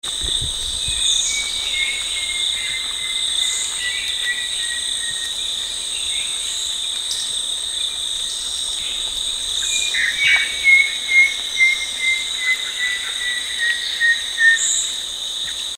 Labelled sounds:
Yellow Longbill (Macrosphenus flavicans)
- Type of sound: song
- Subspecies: flavicans
- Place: Cameroon Korup National Park, Cameroon
- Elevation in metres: 100
- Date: 2012-03-30